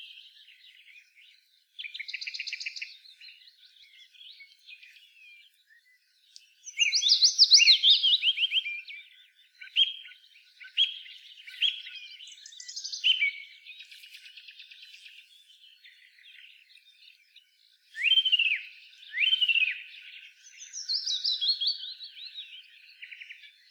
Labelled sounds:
Willow Warbler (Phylloscopus trochilus)
- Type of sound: song